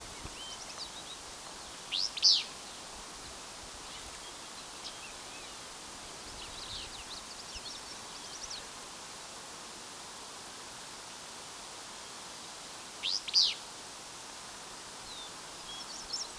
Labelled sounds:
Willow Flycatcher (Empidonax traillii)
- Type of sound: call, song
- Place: Fire Brand Pass trail, GNP, Glacier County, Montana, United States
- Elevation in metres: 1600
- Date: 2017-06-25 12:53